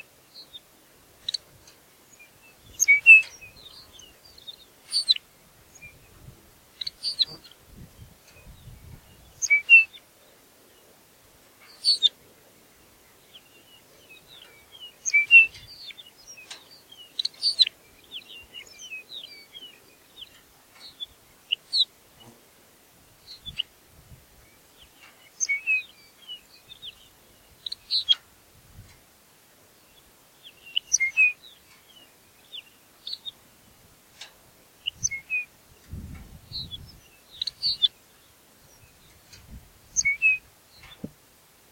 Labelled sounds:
Lapland Longspur (Calcarius lapponicus)
- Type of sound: call